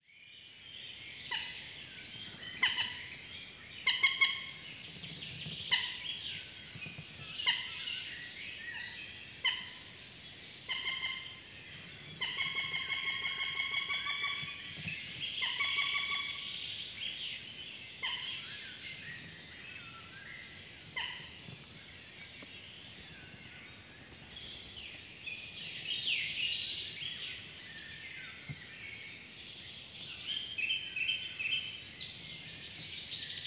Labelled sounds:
Northern Goshawk (Accipiter gentilis)
- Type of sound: call, chattering call, single-note call, wailing call
- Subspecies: gentilis
- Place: Naturpark Stromberg-Heuchelberg, Baden-Württemberg, Germany
- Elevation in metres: 400
- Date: 2020-05-17 05:22